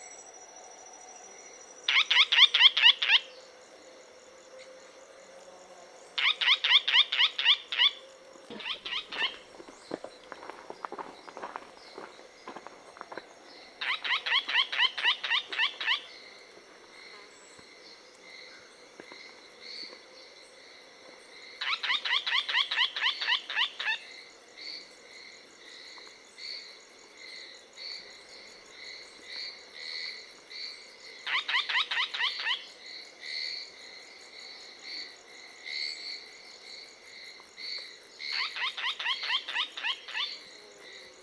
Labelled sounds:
Pale-bellied Tyrant-Manakin (Neopelma pallescens)
- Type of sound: call